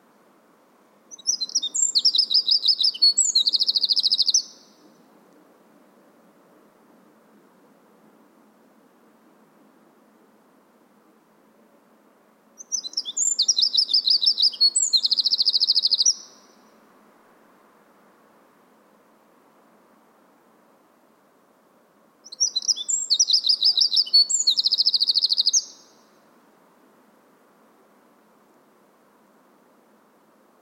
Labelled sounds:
Eurasian Wren (Troglodytes troglodytes)
- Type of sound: song